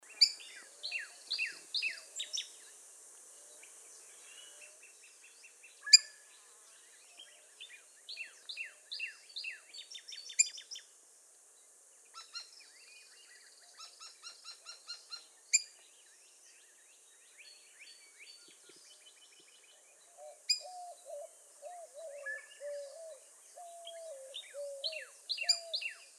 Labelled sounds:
Yellow Grosbeak (Pheucticus chrysopeplus)
- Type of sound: call
- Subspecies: dilutus
- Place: Arroyo Uvalama, Álamos, Sonora, Mexico
- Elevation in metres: 400
- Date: 2018-07-19 08:24
- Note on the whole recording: adult male calling from medium height in a mesquite, a female about 2 m away from him